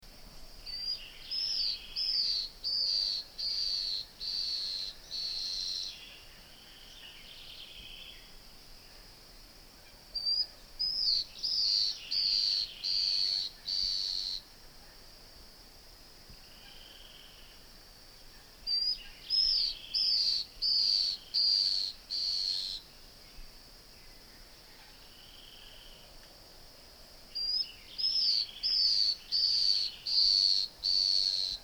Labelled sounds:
Scaled Antbird (Drymophila squamata)
- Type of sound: song
- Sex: male
- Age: adult
- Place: Reserva Ecológica dos Petroleiros, Tinguá, Nova Iguaçu, RJ, Brazil
- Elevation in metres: 100
- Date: 2018-05-01 07:00